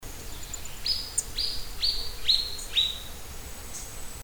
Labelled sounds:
Olivaceous Woodcreeper (Sittasomus griseicapillus)
- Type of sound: song
- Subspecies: sylviellus
- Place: Road to Remanso, Lençóis, Chapada Diamantina, BA, Brazil
- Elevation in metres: 480
- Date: 2020-08-18 08:00